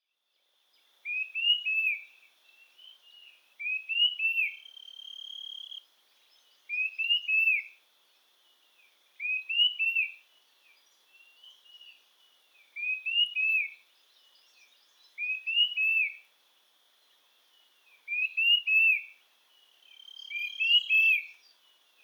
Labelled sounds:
Puff-throated Babbler (Pellorneum ruficeps)
- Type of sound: song
- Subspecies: oreum
- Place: Ban Naviang, Phonsavan, Xiangkhouang, Laos
- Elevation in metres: 1200
- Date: 2022-04-10 07:00